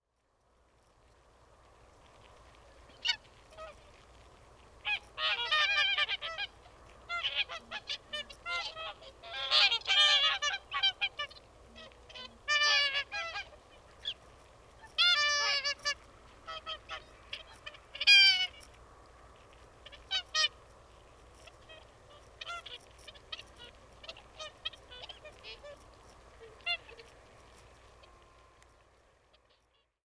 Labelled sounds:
Tundra Swan (Cygnus columbianus)
- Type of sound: call
- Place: Gees, Coevorden, Drenthe, Netherlands
- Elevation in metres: 10
- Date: 2023-01-24 14:30